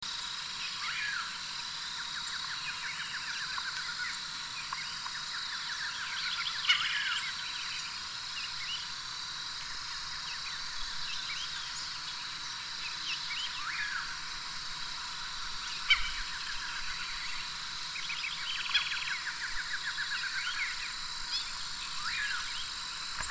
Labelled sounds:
Pauraque (Nyctidromus albicollis)
- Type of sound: song
- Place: Piracicaba, São Paulo, Brazil
- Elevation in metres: 500
- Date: 2017-08-28 09:00
- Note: diurnal Activity - FCF2302 - Fonoteca Casa da Floresta